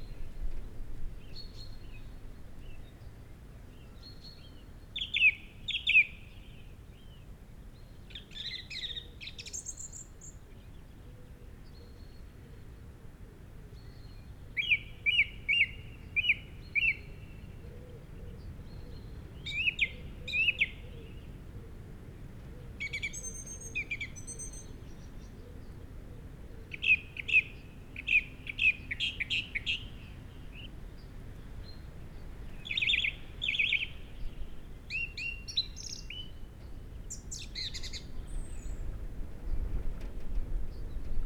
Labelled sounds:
Song Thrush (Turdus philomelos)
- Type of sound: song